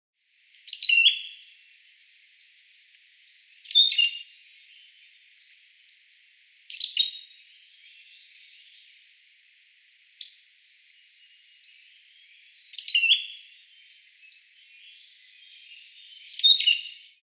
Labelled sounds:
Large-footed Finch (Pezopetes capitalis)
- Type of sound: song
- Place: Cerro Punta, Chiriqui province, Panama
- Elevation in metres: 2000
- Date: 2005-03-20
- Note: 4 notes possibly repeat themselves